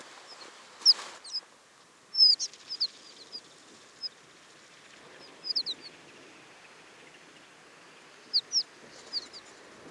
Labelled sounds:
Horned Lark (Eremophila alpestris)
- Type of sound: flight call
- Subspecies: brandti
- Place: Chandmani, Khovd, Mongolia
- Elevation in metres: 3000
- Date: 2022-08-27 10:00